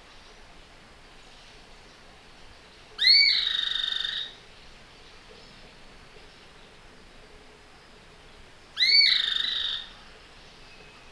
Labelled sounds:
Cliff Flycatcher (Hirundinea ferruginea)
- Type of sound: song